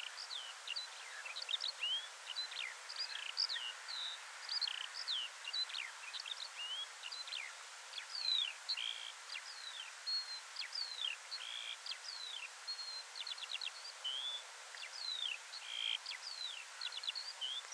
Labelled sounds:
Eurasian Skylark (Alauda arvensis)
- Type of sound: song